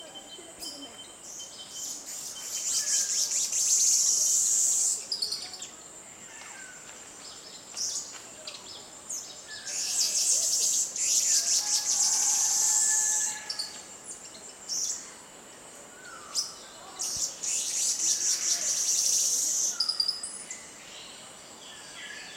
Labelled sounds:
Principe Weaver (Ploceus princeps)
- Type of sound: song
- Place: Santo António, Pagué, Príncipe, Sao Tome
- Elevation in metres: 170
- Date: 2016-07-20 17:00
- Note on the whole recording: Roca Sundy area